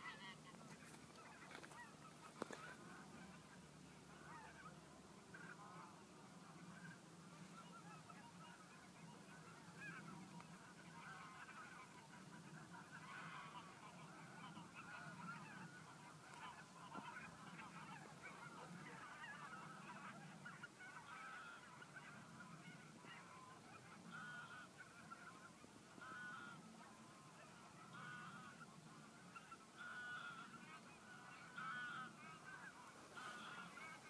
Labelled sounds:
Greylag Goose (Anser anser)
- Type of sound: call